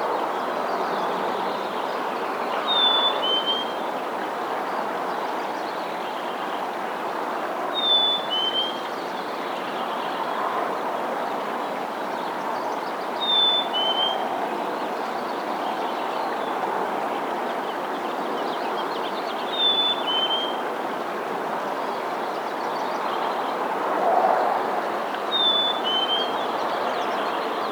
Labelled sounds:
Black-capped Chickadee (Poecile atricapillus)
- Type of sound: call